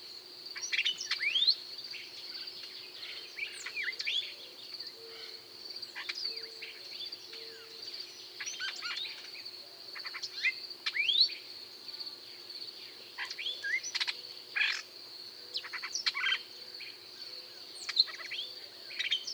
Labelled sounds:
Hooded Oriole (Icterus cucullatus)
- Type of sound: dawn song